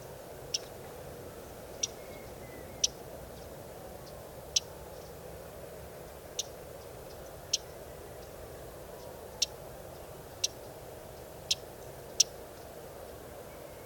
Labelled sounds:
Belding's Yellowthroat (Geothlypis beldingi)
- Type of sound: call
- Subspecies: beldingi
- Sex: male
- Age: adult
- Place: Tamarindos, Los Cabos, Baja California Sur, Mexico
- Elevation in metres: 10
- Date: 2022-02-10 09:00